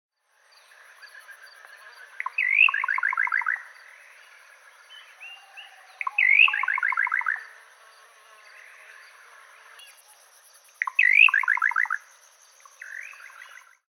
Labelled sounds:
Little Nightjar (Setopagis parvula)
- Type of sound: song
- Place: North-east of Taco Pozo, Chaco, Argentina
- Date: 2013-10-22 19:00